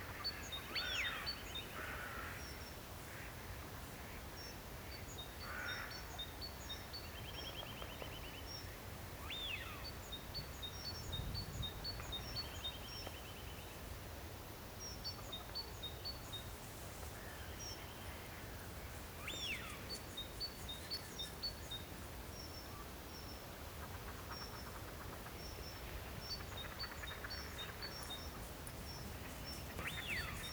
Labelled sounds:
Eurasian Wigeon (Mareca penelope)
- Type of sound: call